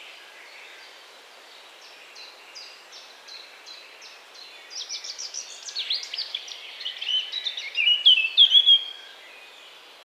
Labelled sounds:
Eurasian Blackcap (Sylvia atricapilla)
- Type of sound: song